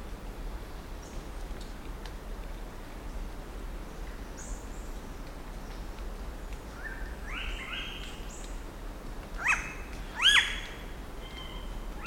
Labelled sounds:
Princess Stephanie's Astrapia (Astrapia stephaniae)
- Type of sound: call